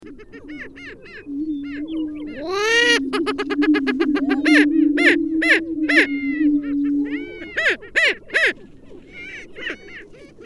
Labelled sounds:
Greater Prairie Chicken (Tympanuchus cupido)
- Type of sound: lekking
- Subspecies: pinnatus
- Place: Wray, Yuma Co., Colorado, United States
- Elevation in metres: 1050
- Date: 2011-05-01 05:20
- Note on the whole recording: Lekking sounds from multiple birds; also loud calls from a particularly close individual